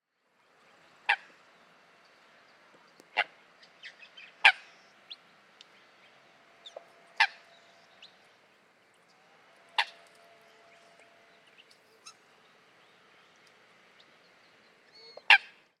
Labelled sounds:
Eurasian Coot (Fulica atra)
- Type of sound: call
- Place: Cecil Hoskins Nature Reserve, Bowral, New South Wales, Australia
- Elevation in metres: 650
- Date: 2015-10-09 13:30